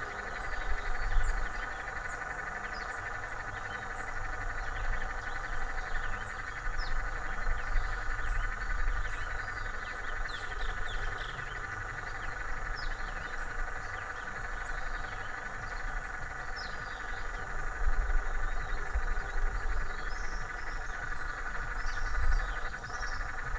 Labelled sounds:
Greater Ani (Crotophaga major)
- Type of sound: song